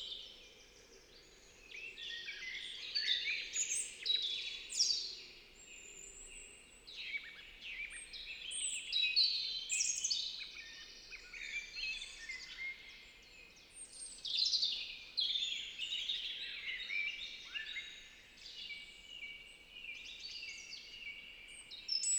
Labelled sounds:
European Robin (Erithacus rubecula)
- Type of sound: song